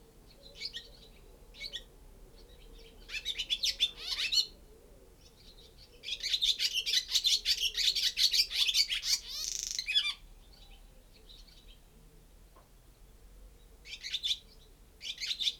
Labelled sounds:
Barn Swallow (Hirundo rustica)
- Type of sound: song
- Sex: male
- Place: Ryedale District (near Helperthorpe), North Yorkshire, England, United Kingdom
- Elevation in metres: 80
- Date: 2011-08-04 05:20